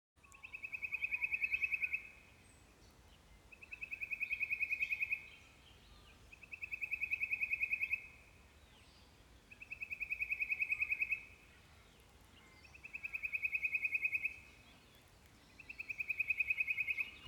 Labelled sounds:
White-throated Treecreeper (Cormobates leucophaea)
- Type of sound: dawn song
- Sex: male
- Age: adult
- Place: Newstead, Mount Alexander Shire, Victoria, Australia
- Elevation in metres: 280
- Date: 2023-11-11 07:00
- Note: Sat calling on a perch with other White-throats nearby